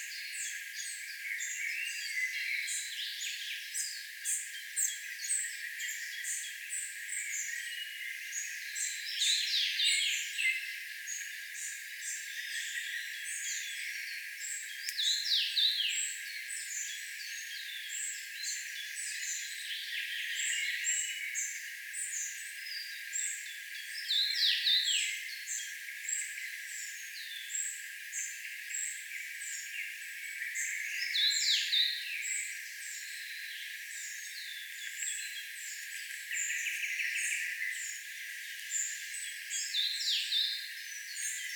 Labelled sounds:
Collared Flycatcher (Ficedula albicollis)